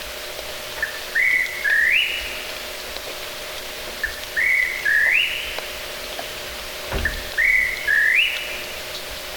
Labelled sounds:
Dusky Nightjar (Antrostomus saturatus)
- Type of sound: song
- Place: Costa Rica Bajo Gloria, Genesis II Natural Area, Costa Rica
- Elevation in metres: 2300
- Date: 1992-03-23 05:00